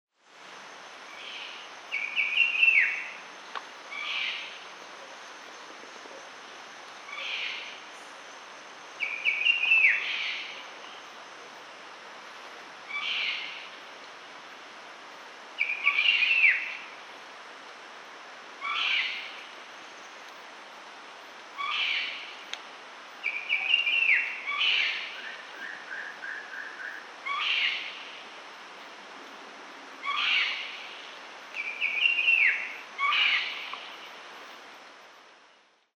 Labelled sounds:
Streak-headed Honeyeater (Pycnopygius stictocephalus)
- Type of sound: song
- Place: Upper Nena River, West Sepik Province, Papua New Guinea
- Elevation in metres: 450
- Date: 2009-10-11 16:15